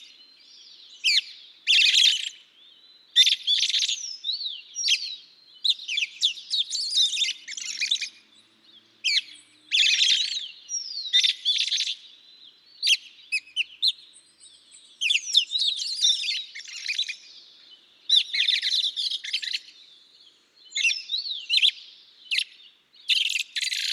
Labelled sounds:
Sooty Thrush (Turdus nigrescens)
- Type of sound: song